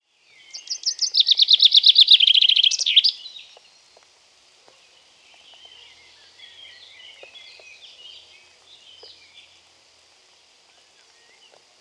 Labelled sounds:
Common Chaffinch (Fringilla coelebs)
- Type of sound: song
- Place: Nébias, Aude, Occitanie, France
- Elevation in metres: 600
- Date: 2021-05-15 12:00